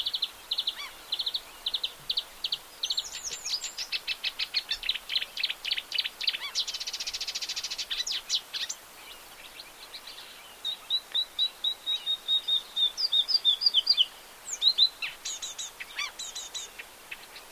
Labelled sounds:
Marsh Warbler (Acrocephalus palustris)
- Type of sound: Song